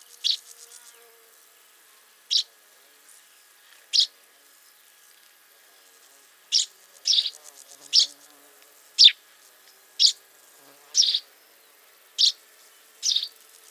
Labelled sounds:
Eurasian Tree Sparrow (Passer montanus)
- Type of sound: call